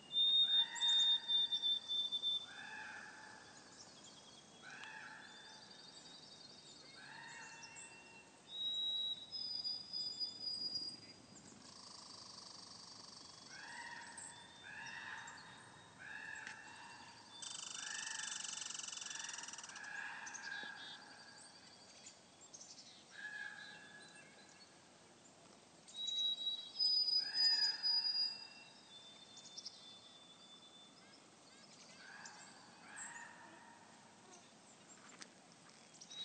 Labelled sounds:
White-throated Sparrow (Zonotrichia albicollis)